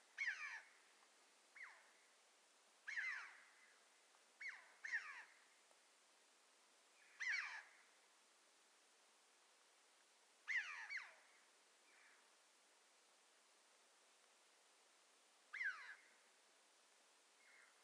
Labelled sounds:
Red-billed Chough (Pyrrhocorax pyrrhocorax)
- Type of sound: call
- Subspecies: barbarus
- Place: Isla de la Palma (near El Paso), Santa Cruz de Tenerife, Canary Islands, Spain
- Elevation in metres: 1300
- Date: 2013-02-20 18:30
- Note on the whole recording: In thick mist